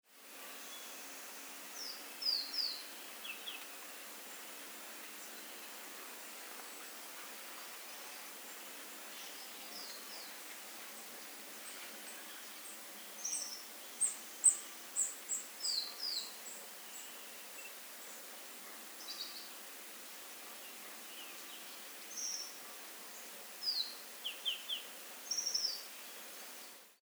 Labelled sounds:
Red-hooded Tanager (Piranga rubriceps)
- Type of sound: song
- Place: Reserva Rio Blanco, Aguas de Manizales, Manizales, Colombia
- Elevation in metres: 2200
- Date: 2017-02-02 07:29
- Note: Habitat: primary forest, secondary forest